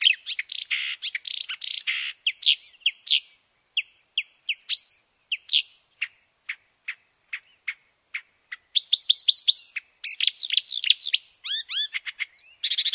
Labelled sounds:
Marsh Warbler (Acrocephalus palustris)